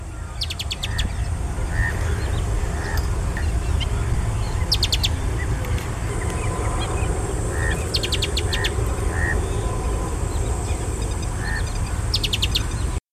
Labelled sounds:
Sind Sparrow (Passer pyrrhonotus)
- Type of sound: call, song
- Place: Sultanpur Bird Sanctuary Fields, India
- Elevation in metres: 220
- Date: 2013-04-14 09:30